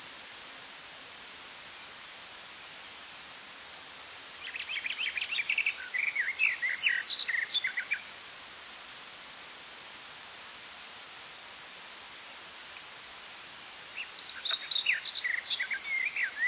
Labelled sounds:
Garden Warbler (Sylvia borin)
- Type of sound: song